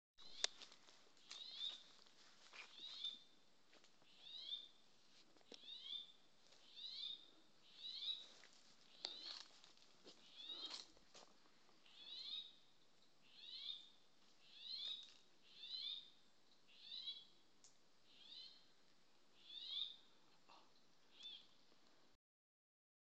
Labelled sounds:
Uluguru Greenbul (Arizelocichla neumanni)
- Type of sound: call
- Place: Bondwa peak, Uluguru Morogoro, Tanzania
- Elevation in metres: 1600
- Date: 2023-12-20